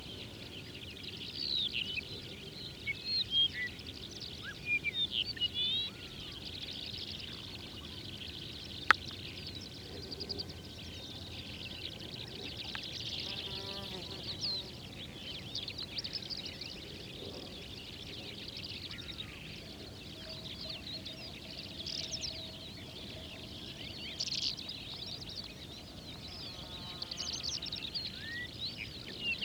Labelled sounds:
Black-bellied Sandgrouse (Pterocles orientalis)
- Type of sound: flight call
- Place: Campo de Belchite (near Codo), Zaragoza, Aragon, Spain
- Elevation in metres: 260
- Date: 2022-05-18 05:30